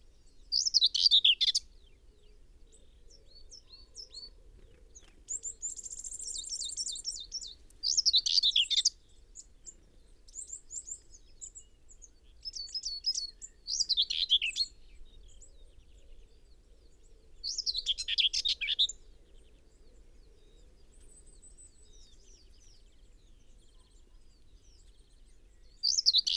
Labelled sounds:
Common Whitethroat (Curruca communis)
- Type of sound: song